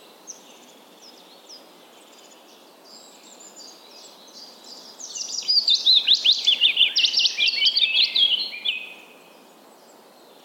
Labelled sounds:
Willow Warbler (Phylloscopus trochilus)
- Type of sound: song